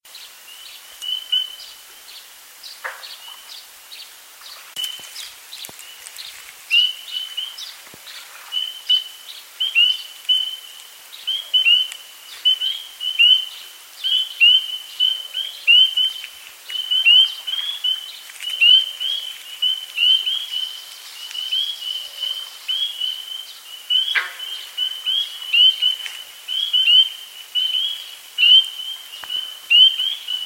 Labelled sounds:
Tree Swallow (Tachycineta bicolor)
- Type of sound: dawn song
- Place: Ten Mile River Scout Reservation, Narrowsburg, Tusten, New York, United States
- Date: 2013-05-18 05:00